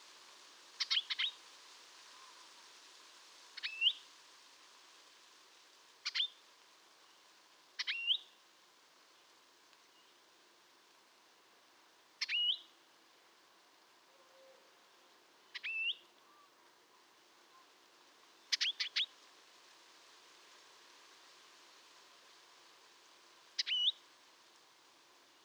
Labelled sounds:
Icterine Warbler (Hippolais icterina)
- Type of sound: call